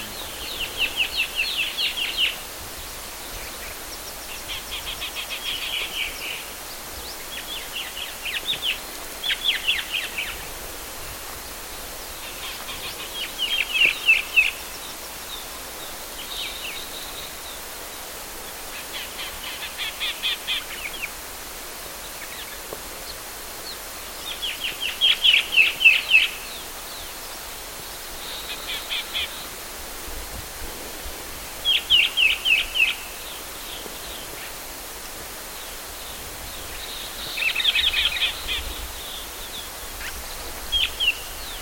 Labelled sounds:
Red-fronted Rosefinch (Carpodacus puniceus)